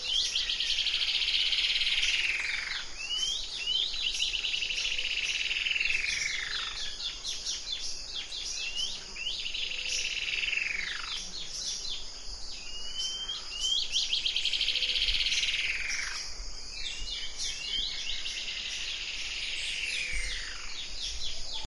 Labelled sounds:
Bluish-slate Antshrike (Thamnomanes schistogynus)
- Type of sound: song